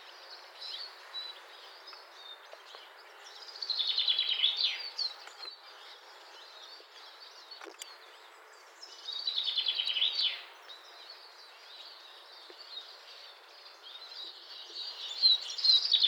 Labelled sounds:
Eurasian Siskin (Spinus spinus)